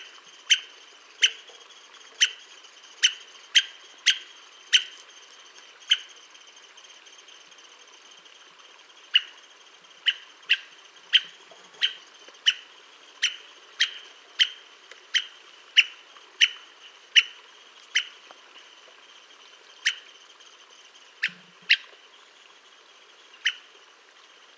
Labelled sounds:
American Three-toed Woodpecker (Picoides dorsalis)
- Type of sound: call